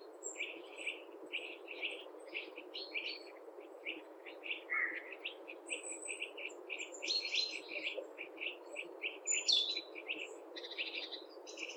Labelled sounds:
Great Tit (Parus major)